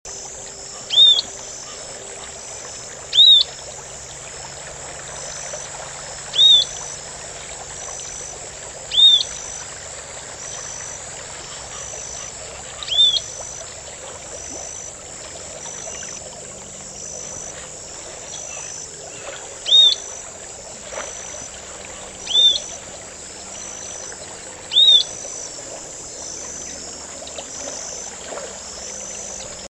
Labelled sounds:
Drab Water Tyrant (Ochthornis littoralis)
- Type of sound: call
- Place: Playón Rio Orteguaza - Vereda Canelos, Colombia
- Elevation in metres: 240
- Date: 2021-12-16 07:00